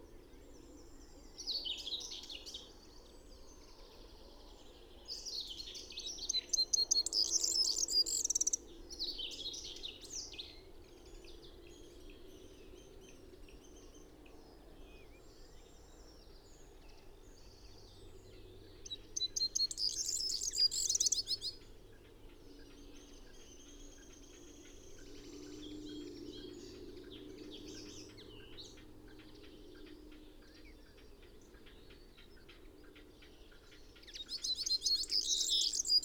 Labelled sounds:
Corn Bunting (Emberiza calandra)
- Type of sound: song